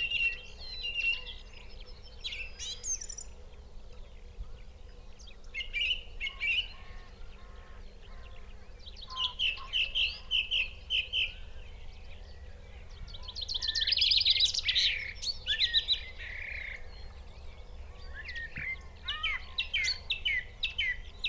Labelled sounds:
Song Thrush (Turdus philomelos)
- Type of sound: song